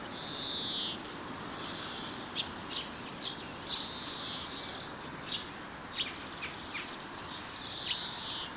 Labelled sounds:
European Greenfinch (Chloris chloris)
- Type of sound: call
- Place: Gedser, Danmarksgade, Denmark
- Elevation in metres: 8
- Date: 2017-05-26 06:40